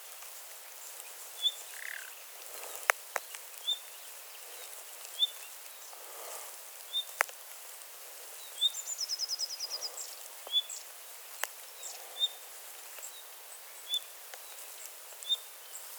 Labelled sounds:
Common Nightingale (Luscinia megarhynchos)
- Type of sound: alarm call, call
- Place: Ervedal, Avis, Portalegre, Portugal
- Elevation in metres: 200
- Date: 2024-03-20 09:30